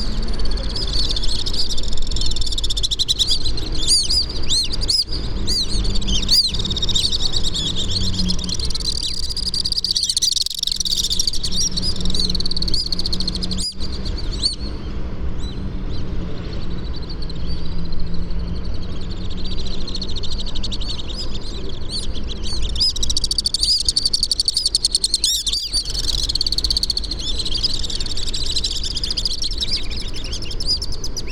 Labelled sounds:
Alpine Swift (Tachymarptis melba)